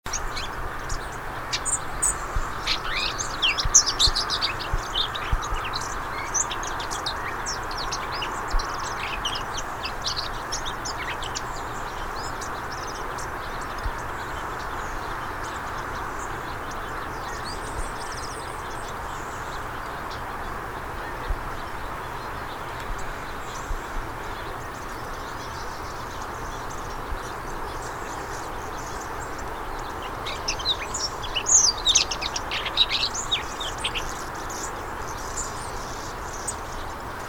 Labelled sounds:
Song Sparrow (Melospiza melodia)
- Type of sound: song
- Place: Swan Lake, Victoria, Vancouver Island, BC, Canada
- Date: 2012-08-05 06:19
- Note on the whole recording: juvenile male Recorded on a Marantz PMD661 recorder using a Sennheiser ME66 microphone